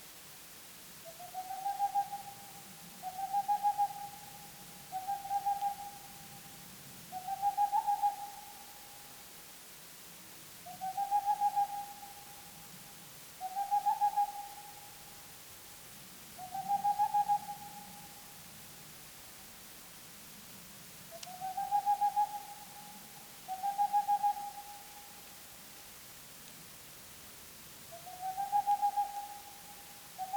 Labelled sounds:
Boreal Owl (Aegolius funereus)